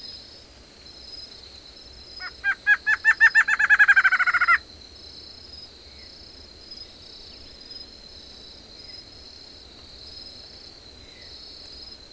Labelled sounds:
Chestnut-backed Antshrike (Thamnophilus palliatus)